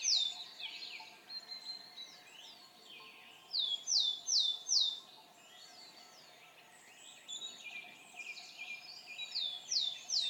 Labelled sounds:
Willow Tit (Poecile montanus)
- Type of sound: song